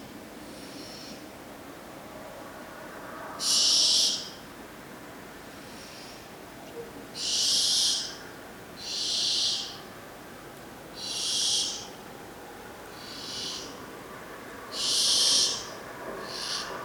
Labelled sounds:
Western Barn Owl (Tyto alba)